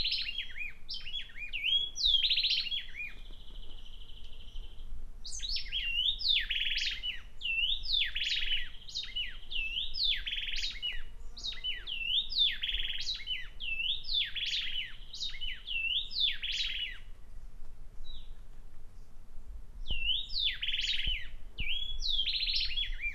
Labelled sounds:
Rufous-breasted Wren (Pheugopedius rutilus)
- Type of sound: song